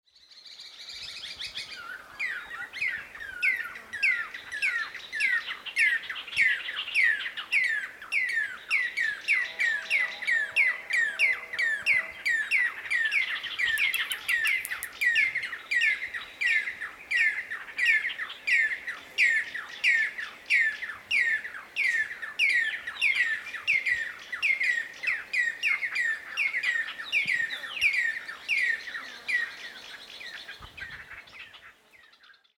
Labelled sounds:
Red-and-yellow Barbet (Trachyphonus erythrocephalus)
- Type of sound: song
- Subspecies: versicolor
- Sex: female, male
- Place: Marich Pass Field Studies Centre, Kenya
- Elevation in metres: 950
- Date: 2017-12-08 10:30